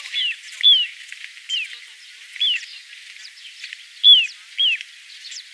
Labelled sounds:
Little Ringed Plover (Charadrius dubius)
- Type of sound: call
- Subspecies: curonicus
- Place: Għadira Nature Reserve (near Il-Mellieħa), Malta
- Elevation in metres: 0
- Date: 2017-06-21 18:30
- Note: calls by birds at a breeding site